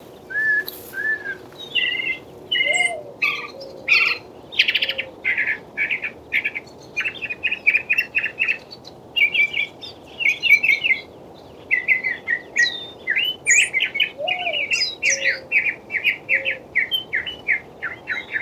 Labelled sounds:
Northern Mockingbird (Mimus polyglottos)
- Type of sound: song
- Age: adult
- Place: Finisterra, Pima County, Arizona, United States
- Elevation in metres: 950
- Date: 2024-02-08 08:00
- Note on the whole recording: Trimmed and normalized